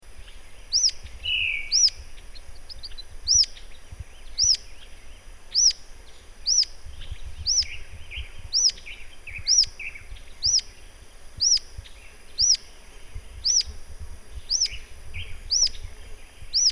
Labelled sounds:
Brown Tinamou (Crypturellus obsoletus)
- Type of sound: song
- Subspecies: obsoletus
- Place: Forestal Belga (Cruce Caballero), San Pedro, Misiones, Argentina
- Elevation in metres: 420
- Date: 2019-10-12 08:00
- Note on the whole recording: BLL519-01 "AVES ARGENTINAS/AOP Inventario"